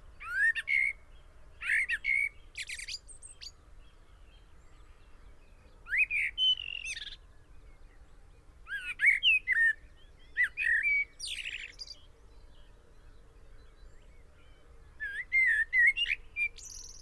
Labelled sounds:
Common Blackbird (Turdus merula)
- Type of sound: song